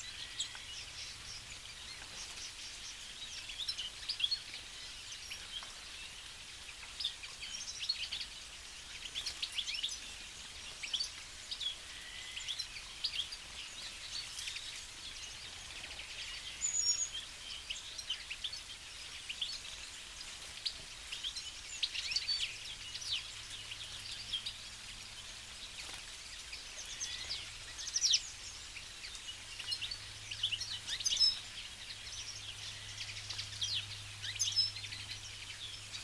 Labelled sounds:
European Goldfinch (Carduelis carduelis)
- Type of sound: call